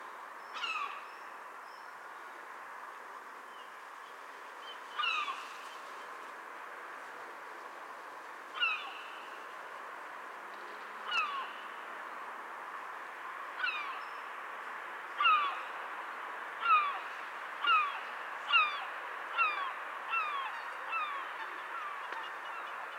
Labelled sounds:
European Herring Gull (Larus argentatus)
- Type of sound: call
- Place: Brunehaut, Hainaut, Wallonie, Belgium
- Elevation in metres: 20
- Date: 2021-01-01 16:00